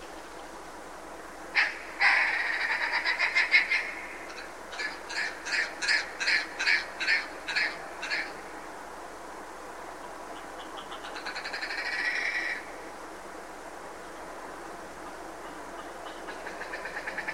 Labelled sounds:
Willow Ptarmigan (Lagopus lagopus)
- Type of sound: song